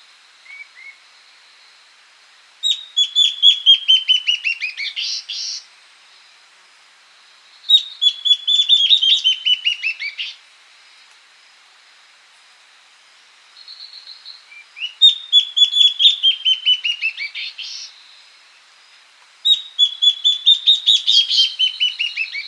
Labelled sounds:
Guianan Warbling Antbird (Hypocnemis cantator)
- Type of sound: song